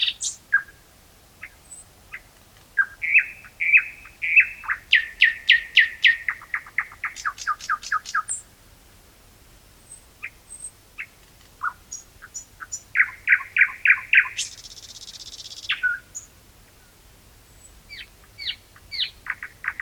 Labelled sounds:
Thrush Nightingale (Luscinia luscinia)
- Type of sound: song